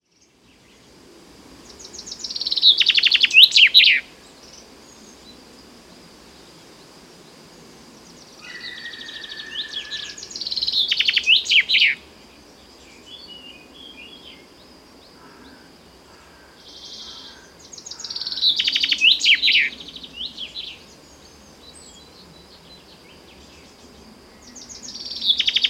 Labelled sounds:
Common Chaffinch (Fringilla coelebs)
- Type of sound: duet, song
- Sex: male
- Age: adult
- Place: Arrondissement de Gap (near Montgardin), Hautes-Alpes, Provence-Alpes-Côte d'Azur, France
- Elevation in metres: 1000
- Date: 2023-06-04 11:00
- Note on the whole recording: Duo de deux mâles